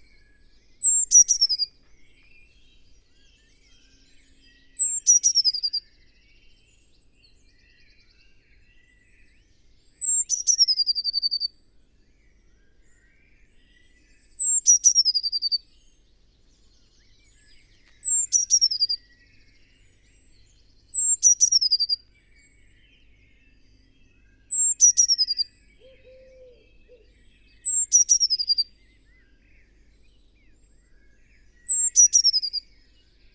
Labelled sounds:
Eurasian Blue Tit (Cyanistes caeruleus)